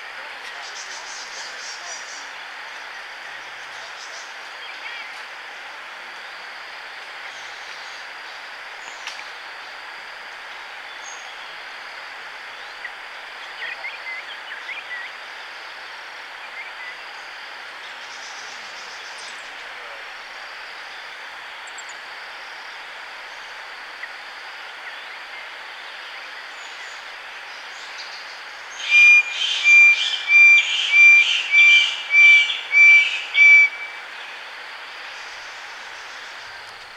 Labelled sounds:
Blue Bird-of-paradise (Paradisaea rudolphi)
- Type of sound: song